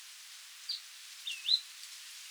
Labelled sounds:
Sooty Fox Sparrow (Passerella unalaschcensis)
- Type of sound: subsong
- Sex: male
- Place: Bayocean Park, Tillamook County, Oregon, United States
- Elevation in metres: 0
- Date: 2022-09-30 15:50